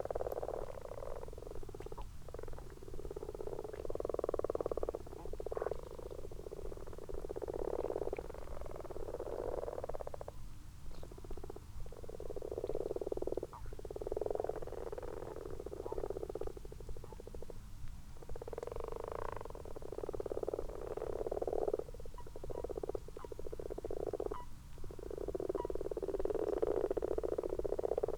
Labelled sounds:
Common Frog (Rana temporaria)
- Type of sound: advertisement call